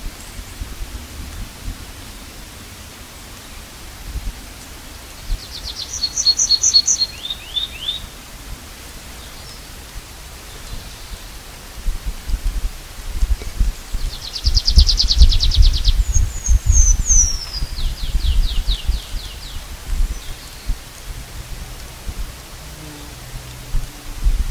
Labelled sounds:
Tree Pipit (Anthus trivialis)
- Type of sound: song